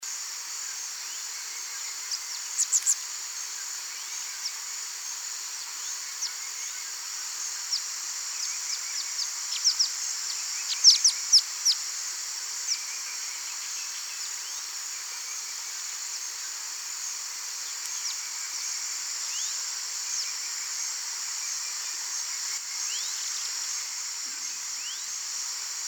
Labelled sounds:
White-thighed Swallow (Atticora tibialis)
- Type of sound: call
- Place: Serra dos Carajás. Águas Claras, Brazil
- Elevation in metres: 550
- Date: 2002-01-30 18:25
- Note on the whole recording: Beside road to Igarapé Bahia - terra firme forest on steep hillside - natural calls of birds flying over cleared area